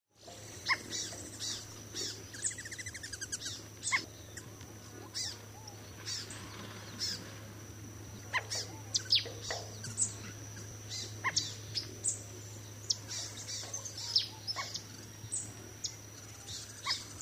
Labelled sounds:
Pompadour Cotinga (Xipholena punicea)
- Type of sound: call
- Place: Sabanitas, Inirida, Guainia, Colombia
- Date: 2021-11-23 11:00
- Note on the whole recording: Call of a female within a mixed species flock